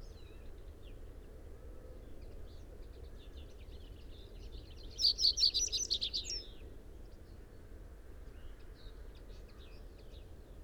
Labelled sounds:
Common Reed Bunting (Emberiza schoeniclus)
- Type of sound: song